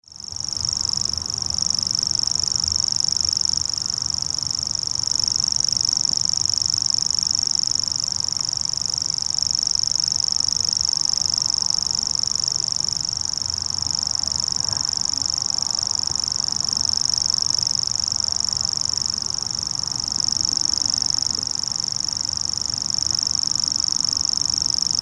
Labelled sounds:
Common Grasshopper Warbler (Locustella naevia)
- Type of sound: song
- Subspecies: naevia
- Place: Fairyhill, Denmark
- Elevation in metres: 30
- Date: 2016-06-25 22:45
- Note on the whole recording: First minute natural 25 June (last 2½ songs of the day), rest ten minutes after playback at 22:15 on 26 June. Sitting in low willow bush (Salix cinerea) at edge of Carex pseudocyperus swamp first evening, the following evening on a tussock of mixed rush (Juncus effusus) and grass (Baldingera/Phalaris arundinacea) 50 m out in the sedge swamp